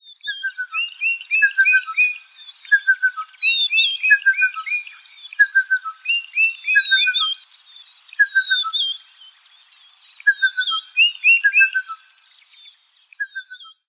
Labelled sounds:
Bokmakierie (Telophorus zeylonus)
- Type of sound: call
- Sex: male
- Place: City of Matlosana, Southern DC, North West, South Africa
- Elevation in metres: 1500
- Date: 2020-03-20 05:30
- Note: Birds dueting in open area